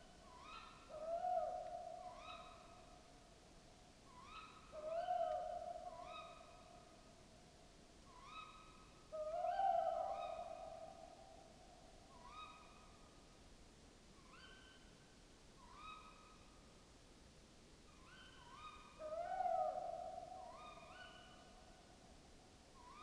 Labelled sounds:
Tawny Owl (Strix aluco)
- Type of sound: song